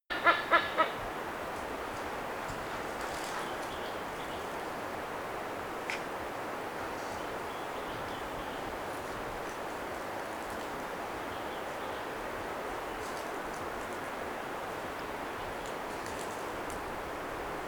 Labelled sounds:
Silvery-cheeked Hornbill (Bycanistes brevis)
- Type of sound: call
- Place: Funo camp, Chita Forest, southern Udzungwa Scarp, Tanzania
- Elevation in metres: 896
- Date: 2019-07-05 10:52